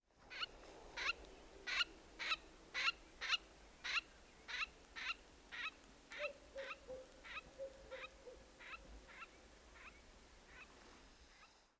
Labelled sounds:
Common Snipe (Gallinago gallinago)
- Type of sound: flight call
- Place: Rämsi, Elva Parish, Tartu maakond, Estonia
- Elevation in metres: 30
- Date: 2020-04-27 21:30